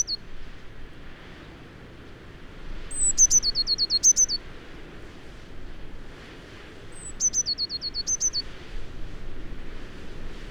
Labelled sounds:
Eurasian Blue Tit (Cyanistes caeruleus)
- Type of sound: call